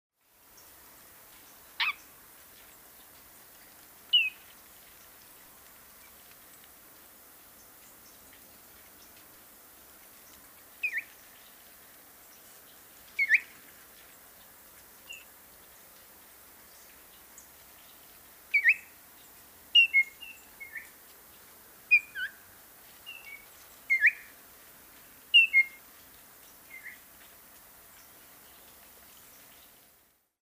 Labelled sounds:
Altamira Oriole (Icterus gularis)
- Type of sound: call
- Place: Santa Ana National Wildlife Refuge, Texas, United States
- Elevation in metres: 30
- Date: 2016-12-20 15:00
- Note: two conversing